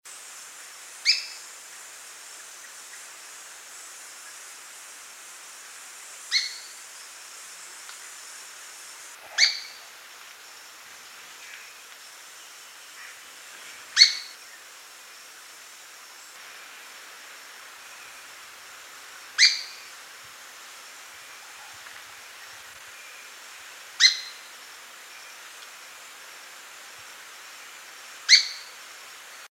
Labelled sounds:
White-throated Spadebill (Platyrinchus mystaceus)
- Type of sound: call
- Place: Estação Ecológica de Murici, Murici, Alagoas, Brazil
- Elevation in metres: 580
- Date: 2007-04-20 9:28
- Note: DCB 579-2h